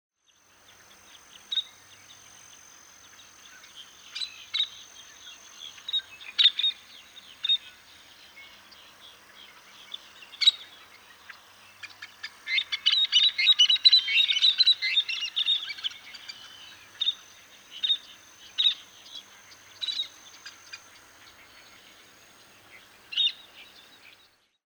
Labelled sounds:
Least Tern (Sternula antillarum)
- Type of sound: flight call
- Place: Viera Wetlands, Florida, United States
- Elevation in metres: 10
- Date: 2014-04-09 09:17
- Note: flight over freshwater marsh